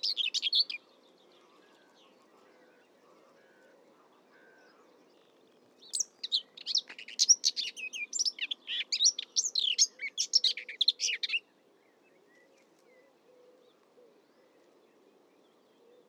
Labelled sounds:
Common Whitethroat (Curruca communis)
- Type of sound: song